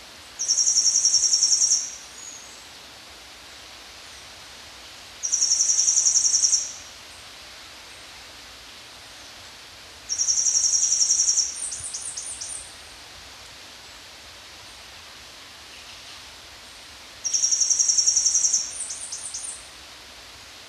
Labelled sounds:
Temminck's Seedeater (Sporophila falcirostris)
- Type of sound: song